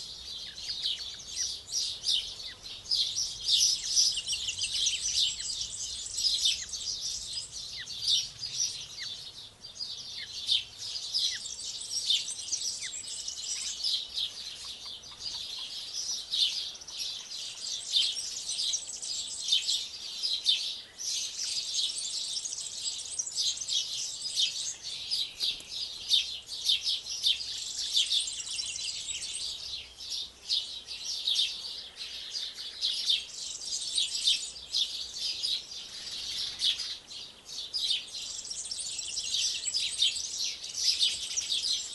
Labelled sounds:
House Sparrow (Passer domesticus)